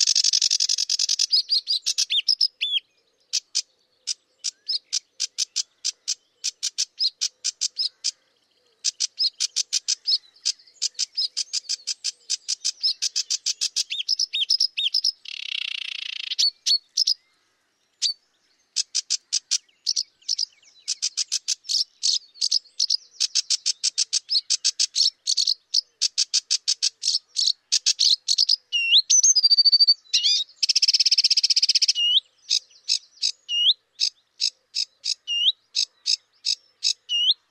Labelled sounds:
Sedge Warbler (Acrocephalus schoenobaenus)
- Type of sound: song